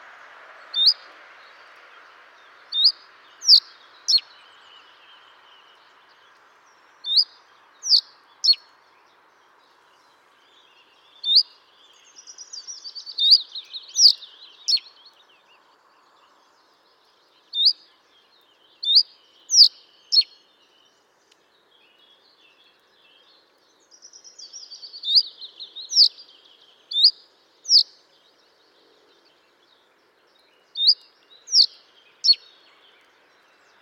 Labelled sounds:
Common Reed Bunting (Emberiza schoeniclus)
- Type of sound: song